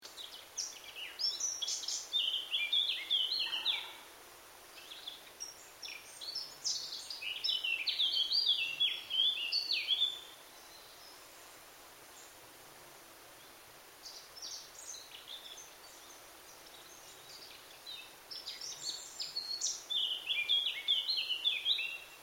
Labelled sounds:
Eurasian Blackcap (Sylvia atricapilla)
- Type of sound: song
- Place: La Teste-de-Buch, Gironde, Aquitaine, France
- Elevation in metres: 30
- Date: 2013-04-27 10:10